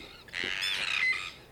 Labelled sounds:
Sandwich Tern (Thalasseus sandvicensis)
- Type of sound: alarm call
- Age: adult
- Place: Arrondissement de Quimper (near Fouesnant), Finistere, Brittany, France
- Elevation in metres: 0
- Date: 2022-06-12 09:52